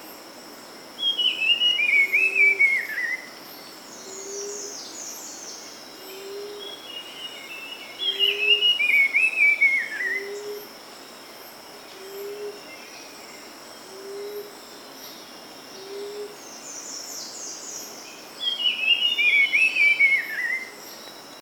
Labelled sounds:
Flame-templed Babbler (Dasycrotapha speciosa)
- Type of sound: song